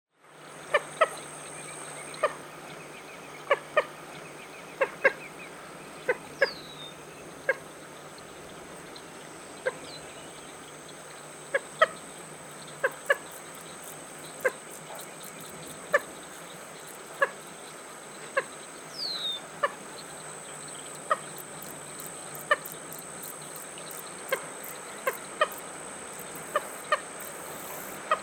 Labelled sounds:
Common Gallinule (Gallinula galeata)
- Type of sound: call
- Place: Joe Overstreet Rd, Lake Kissimmee, Osceola County, Florida, United States
- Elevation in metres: 20
- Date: 2014-06-11 16:16
- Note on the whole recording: pair feeding, one bird calling in marsh